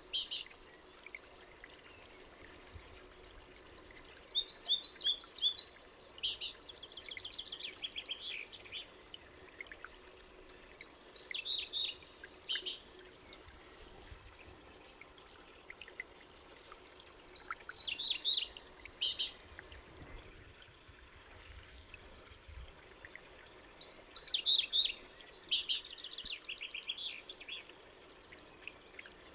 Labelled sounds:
European Pied Flycatcher (Ficedula hypoleuca)
- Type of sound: song